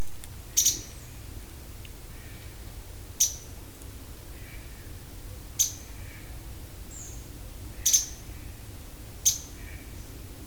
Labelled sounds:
Rufous-breasted Leaftosser (Sclerurus scansor)
- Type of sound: call
- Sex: male
- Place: Siderópolis, Santa Catarina state, Brazil
- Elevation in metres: 180
- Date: 2014-08-08 09:30